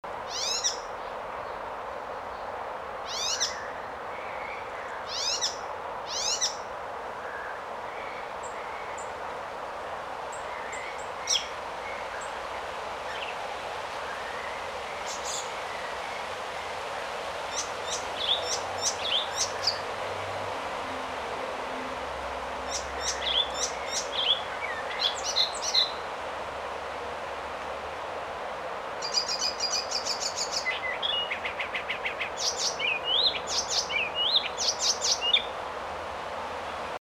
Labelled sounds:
Icterine Warbler (Hippolais icterina)
- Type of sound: song
- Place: Warszawa, Wyścigi, Poland
- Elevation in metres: 100
- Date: 2012-05-22 13:06